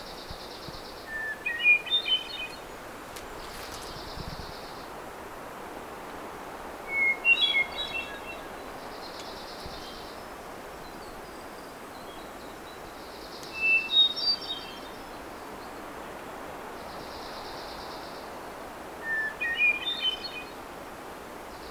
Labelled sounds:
Hermit Thrush (Catharus guttatus)
- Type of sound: song